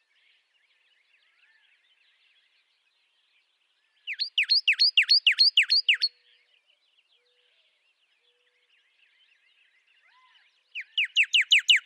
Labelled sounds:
Pyrrhuloxia (Cardinalis sinuatus)
- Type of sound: song